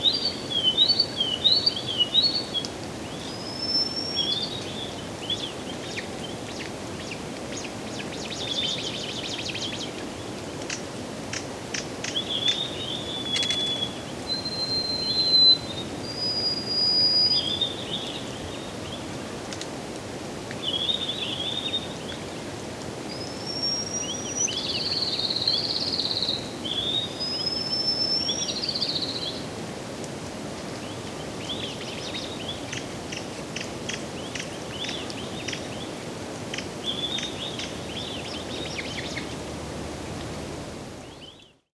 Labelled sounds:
Hume's Bush Warbler (Horornis brunnescens)